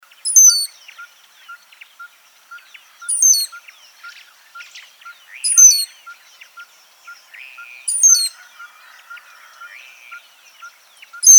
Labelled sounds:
Scaly Chatterer (Argya aylmeri)
- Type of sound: call
- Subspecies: keniana
- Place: Sagala Lodge, Tsavo West, Kenya
- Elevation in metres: 600
- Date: 2018-12-08 06:44